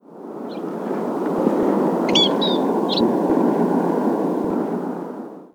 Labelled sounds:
Scaly-breasted Munia (Lonchura punctulata)
- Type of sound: call, pi-peep
- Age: adult
- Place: Laguna Lake, San Luis Obispo County, California, United States
- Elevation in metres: 40
- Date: 2021-11-28 8:54
- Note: Scaly-breasted Munia were seen this day, but these two call notes snuck in as I was narrating about the Kingbirds, and were not seen. I edited out my talking (Sennheiser ME62 omni mic, 24 inch Roché parabola, Marantz PMD 661). The other call note is here: XC689440, likely the same individual